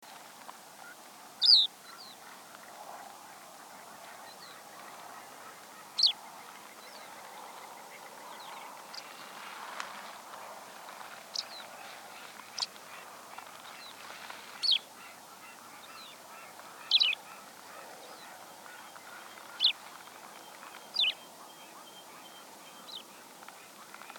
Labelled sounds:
Red-capped Lark (Calandrella cinerea)
- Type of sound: call
- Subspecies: cinerea
- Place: Benfontijn Gamereserve, Lejweleputswa, Free State, South Africa
- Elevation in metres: 1200
- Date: 2013-01-07